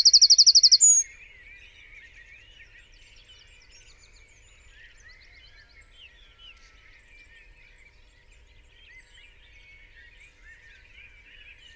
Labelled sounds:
Eurasian Wren (Troglodytes troglodytes)
- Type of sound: song